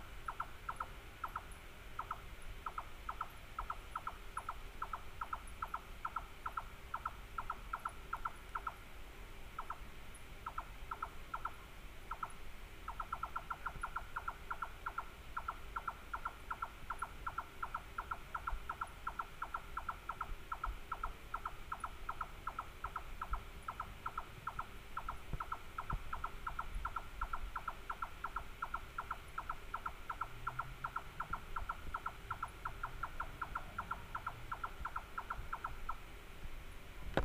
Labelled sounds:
Red-necked Nightjar (Caprimulgus ruficollis)
- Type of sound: song